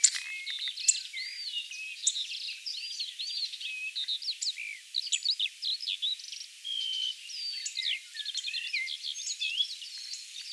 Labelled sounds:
Hawfinch (Coccothraustes coccothraustes)
- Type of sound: flight call
- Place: Gedser Odde, Gedser Point, most southern point of Scandinavia, Denmark
- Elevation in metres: 4
- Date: 2010-07-04 07:04
- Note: Listen for the hard "tick-tick" calls - fast fading towards end of recording